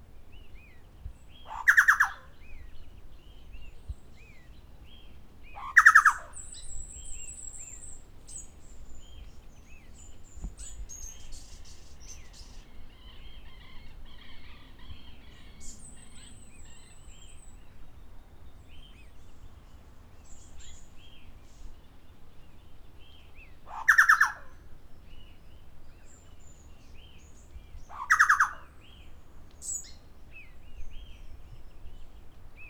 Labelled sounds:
Chucao Tapaculo (Scelorchilus rubecula)